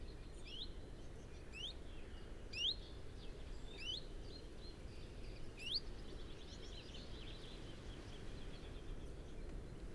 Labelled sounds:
Common Chiffchaff (Phylloscopus collybita)
- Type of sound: call
- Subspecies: collybita
- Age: adult
- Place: Ryedale District (near West Lutton), North Yorkshire, England, United Kingdom
- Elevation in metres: 100
- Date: 2022-04-20 06:02
- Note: Chiffchaff call ... not edited ... background noise